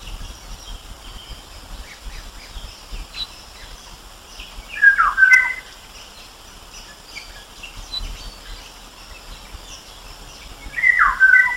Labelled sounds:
Eurasian Golden Oriole (Oriolus oriolus)
- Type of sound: song